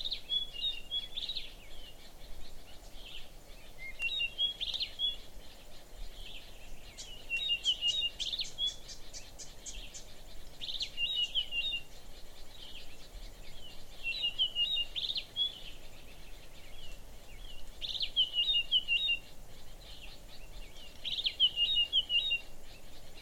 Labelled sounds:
White-browed Scrub Robin (Cercotrichas leucophrys)
- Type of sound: song